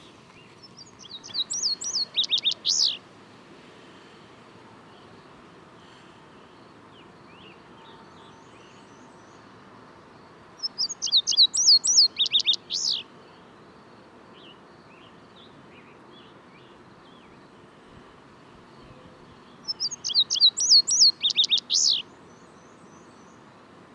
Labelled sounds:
Indigo Bunting (Passerina cyanea)
- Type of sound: song
- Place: Skinner State Park (near Hadley), Hampshire County, Massachusetts, United States
- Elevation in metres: 280
- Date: 2021-05-26 06:00